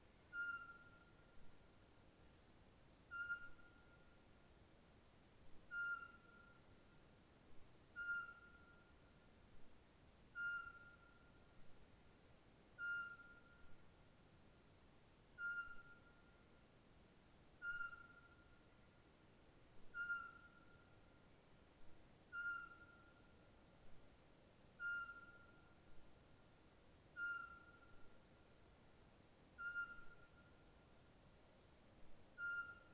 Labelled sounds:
Eurasian Pygmy Owl (Glaucidium passerinum)
- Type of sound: song
- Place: Kärevere, Tartu, Tartu maakond, Estonia
- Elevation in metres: 50
- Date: 2020-03-22 06:00